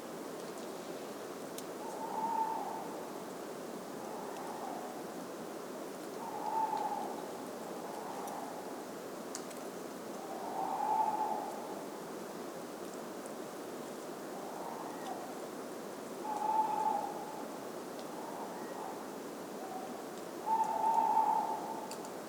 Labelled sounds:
Tawny Owl (Strix aluco)
- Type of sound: song